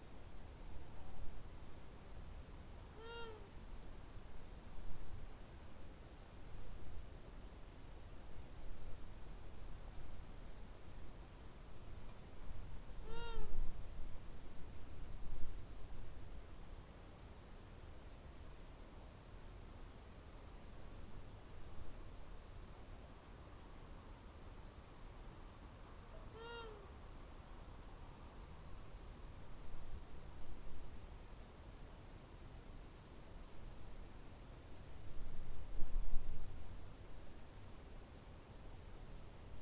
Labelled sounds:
Long-eared Owl (Asio otus)
- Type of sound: song